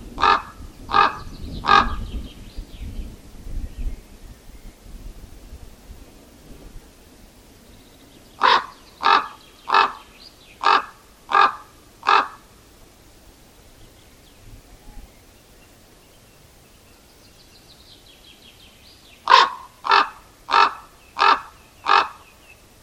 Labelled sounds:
Northern Raven (Corvus corax)
- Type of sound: call